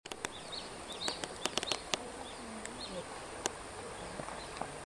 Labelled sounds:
Magpie Mannikin (Spermestes fringilloides)
- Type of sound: song
- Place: Bobiri Butterfly Reserve, Ghana
- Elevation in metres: 220
- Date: 2014-04-06 08:00
- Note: Calling from the introduced giant bamboo where they were feeding again his year, as in 2013